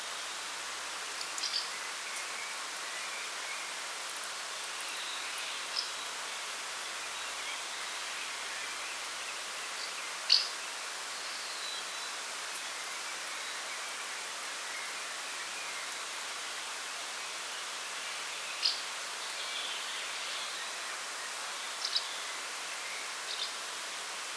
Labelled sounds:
Common House Martin (Delichon urbicum)
- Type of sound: call
- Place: Rougon, Alpes-de-Haute-Provence, Provence-Alpes-Côte d'Azur, France
- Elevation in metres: 1100
- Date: 2019-07-06 05:30
- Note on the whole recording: I cant't say if house martin (Delichon urbicum) or crag martin (Ptyonoprogne rupestris)